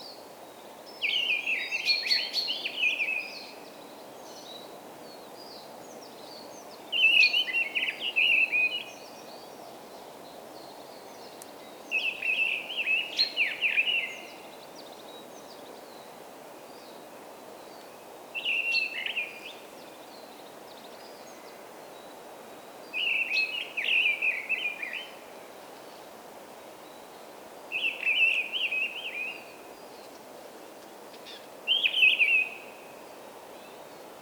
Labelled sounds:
Mistle Thrush (Turdus viscivorus)
- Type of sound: song